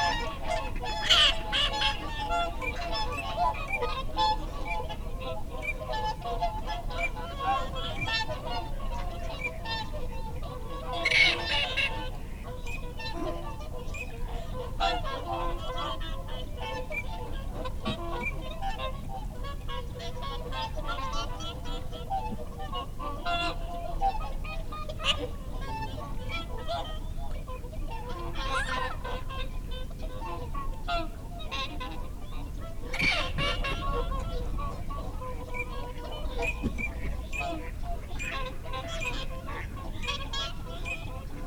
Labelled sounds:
Whooper Swan (Cygnus cygnus)